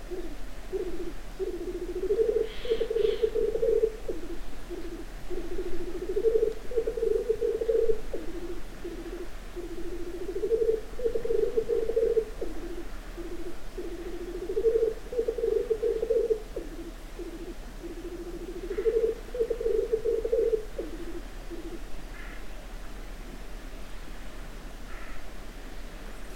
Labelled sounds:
Black Grouse (Lyrurus tetrix)